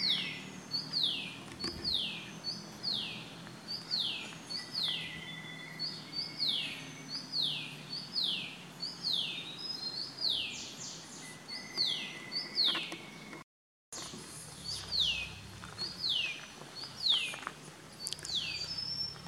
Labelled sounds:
Buff-breasted Babbler (Pellorneum tickelli)
- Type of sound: song